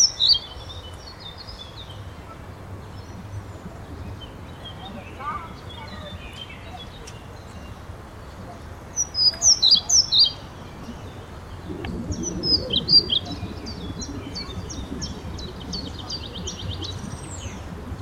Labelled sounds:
European Pied Flycatcher (Ficedula hypoleuca)
- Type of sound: song